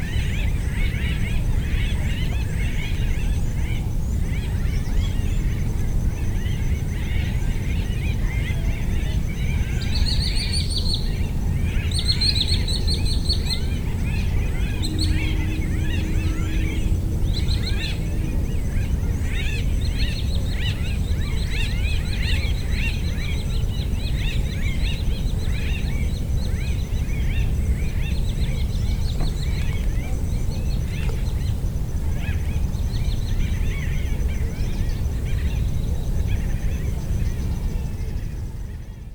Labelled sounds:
White-fronted Bee-eater (Merops bullockoides)
- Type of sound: call
- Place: Mosi-oa-Tunya NP, Livingstone, Southern, Zambia
- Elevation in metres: 900
- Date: 2013-03-07 08:00